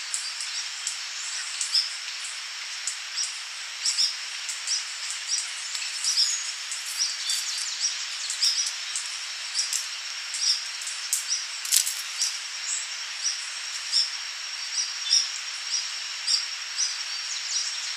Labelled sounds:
Green Hermit (Phaethornis guy)
- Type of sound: call